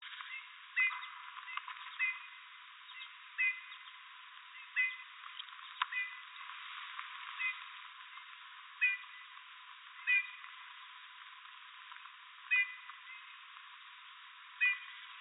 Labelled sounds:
Eurasian Bullfinch (Pyrrhula pyrrhula)
- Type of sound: call
- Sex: male
- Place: Urzhumka, Zvenigovsky District, Mari El Republic, Russian Federation
- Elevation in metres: 60
- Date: 2014-03-30 08:30